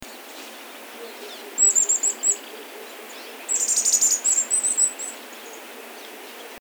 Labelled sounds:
Mountain Chickadee (Poecile gambeli)
- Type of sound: call
- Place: The Fawn Brook Inn, Allenspark, Boulder County, Colorado, United States
- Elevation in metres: 2600
- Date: 2017-01-02 09:47